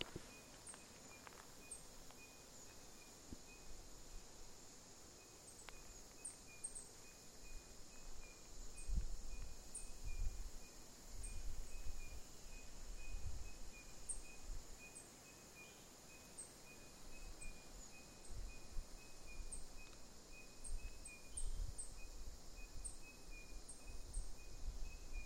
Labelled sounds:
Blue-faced Parrotfinch (Erythrura trichroa)
- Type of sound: call
- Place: Mount Carbine, Mareeba Shire, Queensland, Australia
- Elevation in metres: 1000
- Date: 2020-03-03 10:30
- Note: No modification. A small flock were moving on and near the ground by the roadside, in the clearing signposted for this species. An adult male was also among them